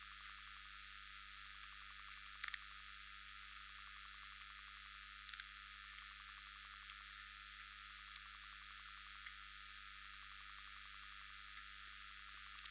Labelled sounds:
Dodecanese Bright Bush-cricket (Poecilimon deplanatus)
- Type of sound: calling song